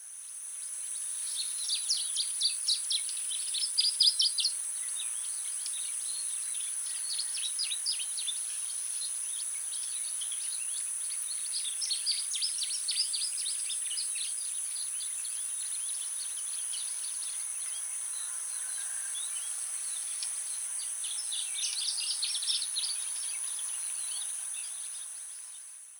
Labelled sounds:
Dusky Warbler (Phylloscopus fuscatus)
- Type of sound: call, song
- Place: That Luang Tai, Vientiane Prefecture, Laos
- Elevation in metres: 170
- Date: 2020-03-31 08:00